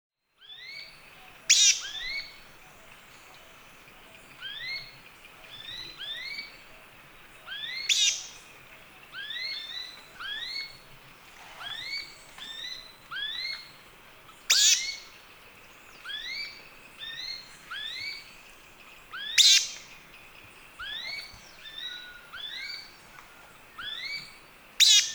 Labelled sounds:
Spillmann's Tapaculo (Scytalopus spillmanni)
- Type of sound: call
- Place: Tandayapa Pass, Pichincha, Ecuador
- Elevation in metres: 1900
- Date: 2012-02-16 9:00
- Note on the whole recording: Natural vocalization. From agitated female? Several Rufous Spinetails in background